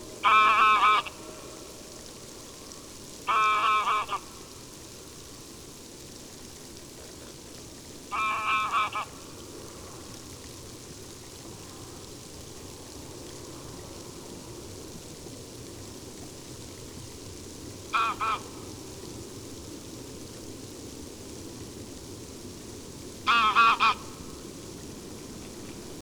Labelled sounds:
Greylag Goose (Anser anser)
- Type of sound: call
- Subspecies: anser
- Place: Flachwasser Mannhausen, Sachsen-Anhalt, Germany
- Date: 2015-01-24